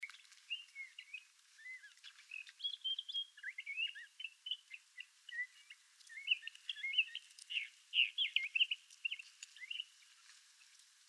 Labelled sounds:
LeConte's Thrasher (Toxostoma lecontei)
- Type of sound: song
- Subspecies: lecontei
- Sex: male
- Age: adult
- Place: Tacna (east of), Yuma County, Arizona, United States
- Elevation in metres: 100
- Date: 2019-02-05 10:52
- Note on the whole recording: singing from 1 m up on an Atriplex; breezy; interval shortened at 1:38, after which on a different perch on a 1 m Atriplex; a couple cosmetic wind edits after 4:30; recording improves with time